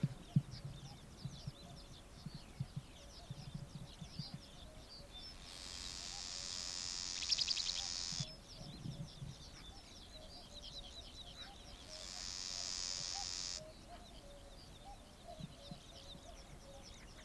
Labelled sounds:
Chinese Bush Warbler (Locustella tacsanowskia)
- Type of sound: song
- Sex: male
- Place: Binder, Khentii, Mongolia
- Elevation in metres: 1200
- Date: 2016-06-12 07:00